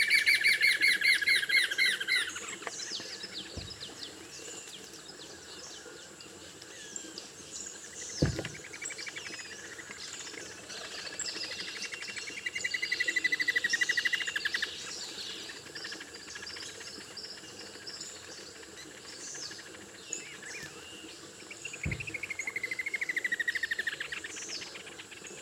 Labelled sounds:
Straight-billed Woodcreeper (Dendroplex picus)